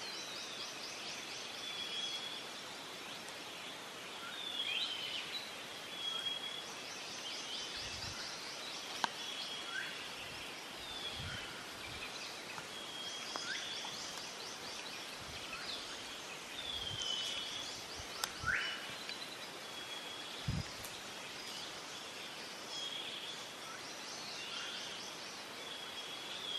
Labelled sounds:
Pale-browed Tinamou (Crypturellus transfasciatus)
- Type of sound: song